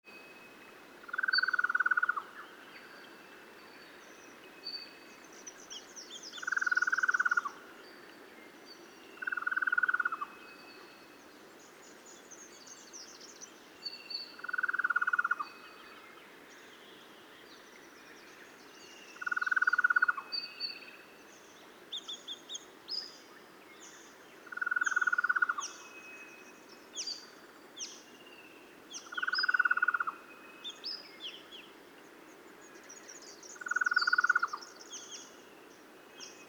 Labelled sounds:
Yellow-throated Honeyeater (Nesoptilotis flavicollis)
- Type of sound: song
- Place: Derwent Bridge, Walls of Jerusalem NP Tas, Australia
- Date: 2012-01-05 06:10